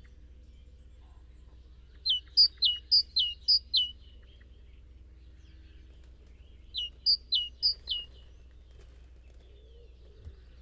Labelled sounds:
Great Tit (Parus major)
- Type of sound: call